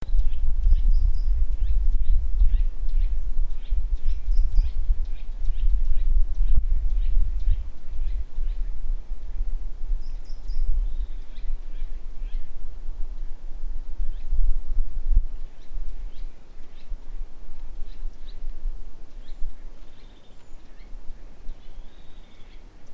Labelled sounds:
Coal Tit (Periparus ater)
- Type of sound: call
- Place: Nassereith, Imst, Tirol, Austria
- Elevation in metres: 1500
- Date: 2019-07-23 14:30